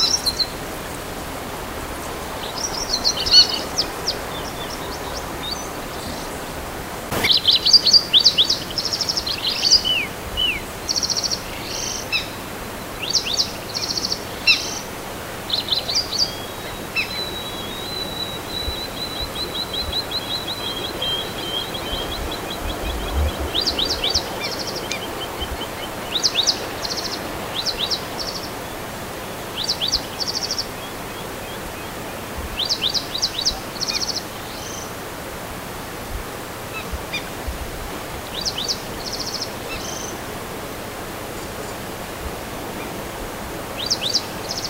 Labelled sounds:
White-browed Wagtail (Motacilla maderaspatensis)
- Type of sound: song
- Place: Dhikala Forest Rest House, Jim Corbett National Park, Uttaranchal, India
- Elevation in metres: 600
- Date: 2011-03-04
- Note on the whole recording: Sung from down slope next to the river, very complex song, not sure all parts of this recording belong to the same bird